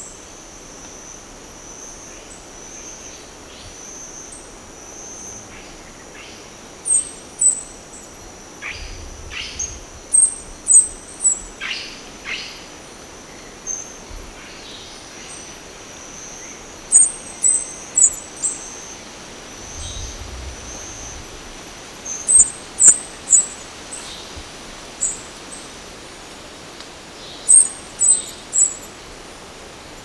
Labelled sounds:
Bar-breasted Piculet (Picumnus aurifrons)
- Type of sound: call